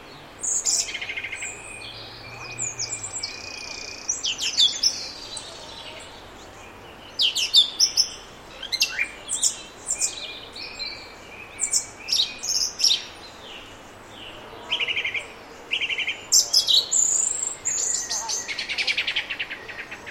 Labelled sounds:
Song Thrush (Turdus philomelos)
- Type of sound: song